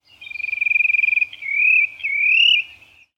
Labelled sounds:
Spotted Redshank (Tringa erythropus)
- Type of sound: song
- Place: Väster-Stormyran, Lycksele, Västerbottens, Sweden
- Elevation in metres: 460
- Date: 2020-05-26 06:00